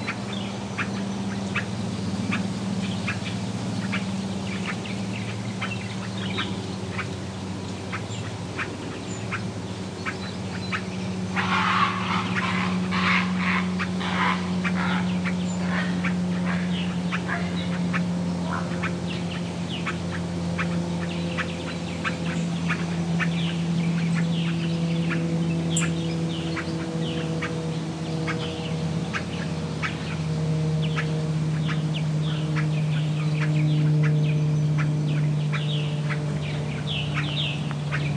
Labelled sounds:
Grey Catbird (Dumetella carolinensis)
- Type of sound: call